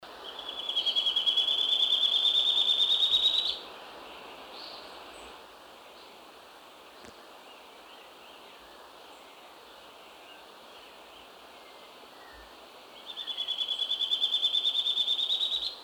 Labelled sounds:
Rufous Gnateater (Conopophaga lineata)
- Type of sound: song
- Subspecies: vulgaris
- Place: inland from Joinville ('Santo do Pirai'), Santa Catarina [approx location], Brazil
- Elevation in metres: 20
- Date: 1997-12-14